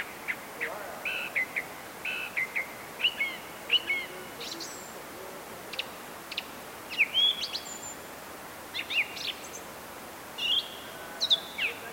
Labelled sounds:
Song Thrush (Turdus philomelos)